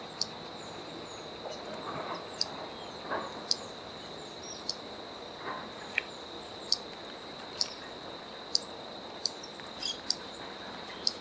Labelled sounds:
Wedge-tailed Grass Finch (Emberizoides herbicola)
- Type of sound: call
- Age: adult
- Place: Parque Estadual Altamiro de Moura Pacheco, Goianápolis, Goiás, Brazil
- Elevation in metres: 800
- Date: 2021-05-27 7:32